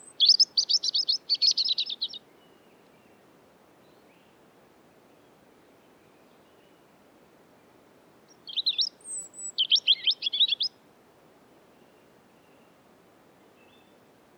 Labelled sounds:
European Robin (Erithacus rubecula)
- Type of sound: song